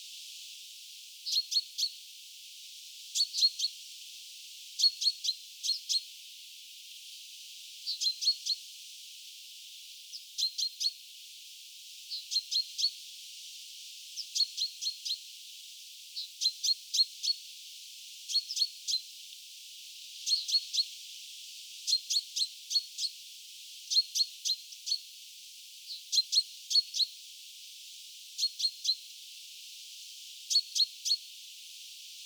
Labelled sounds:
Common Chaffinch (Fringilla coelebs)
- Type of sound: call